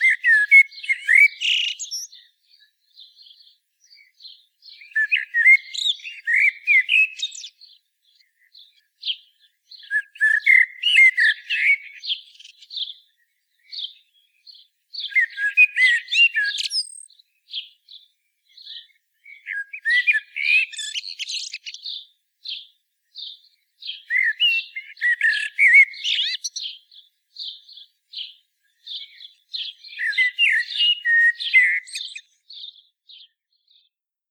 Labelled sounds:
Common Blackbird (Turdus merula)
- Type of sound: song